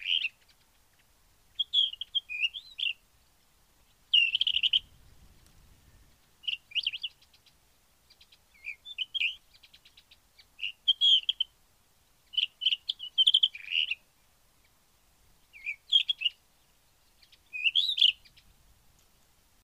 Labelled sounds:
Rufous-tailed Scrub Robin (Cercotrichas galactotes)
- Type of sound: song